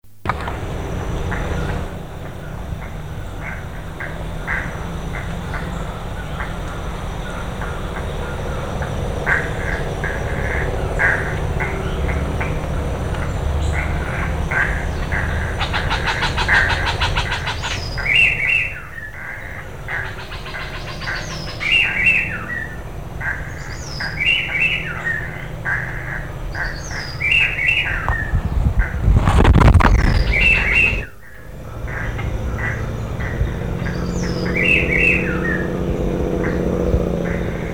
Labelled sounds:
White-mantled Barbet (Capito hypoleucus)
- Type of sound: call
- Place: Estacion La Pradera (parte alta), Municipio Don Matias, Antioquia, Colombia
- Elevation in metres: 1550
- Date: 2000-06-19 10:41